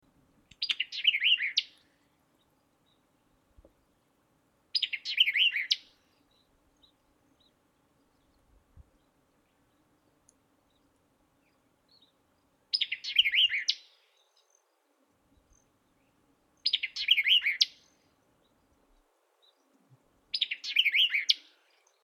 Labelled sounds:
White-eyed Vireo (Vireo griseus)
- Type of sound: song
- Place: Santa Fe National Forest (near Los Alamos), Los Alamos County, New Mexico, United States
- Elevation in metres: 2100
- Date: 2015-05-11 15:00
- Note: This audio was extracted from a video taken with a Canon 7D Mk II DSLR using the built-in mic. It has been processed with Adobe Audition's Adaptive Noise Removal filter. The bird was flitting about in some nearby oaks and was about 10m away